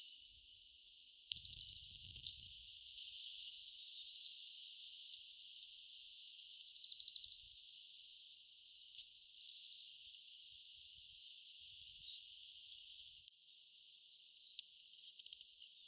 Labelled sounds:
Northern Parula (Setophaga americana)
- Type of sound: song
- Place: Nashville, Davidson County, Tennessee, United States
- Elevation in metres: 200
- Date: 2014-04-01 12:00